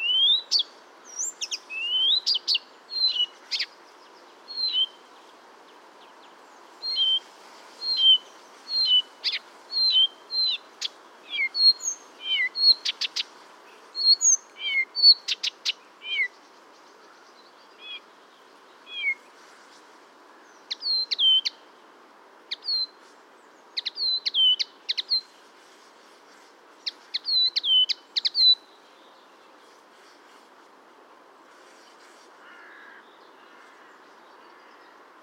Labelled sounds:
Blyth's Reed Warbler (Acrocephalus dumetorum)